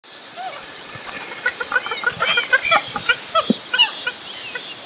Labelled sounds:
Purple Gallinule (Porphyrio martinica)
- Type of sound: song
- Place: Santa Rita do Novo Destino, Goiás, Chácara Jayrson, Brazil
- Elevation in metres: 500
- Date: 2018-11-15 9:34